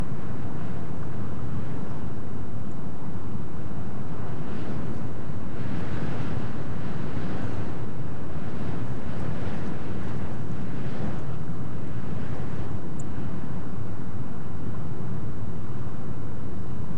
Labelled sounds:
Song Thrush (Turdus philomelos)
- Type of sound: nocturnal flight call
- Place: Tory Island, County Donegal, County Donegal, Ireland
- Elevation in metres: 10
- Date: 2021-10-22 03:00